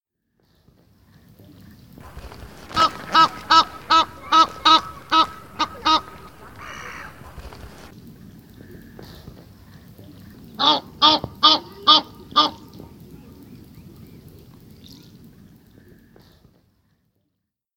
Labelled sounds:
Egyptian Goose (Alopochen aegyptiaca)
- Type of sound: call
- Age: adult
- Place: Iseo, Provincia di Brescia, Lombardia, Italy
- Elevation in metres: 190
- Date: 2021-02-08 16:43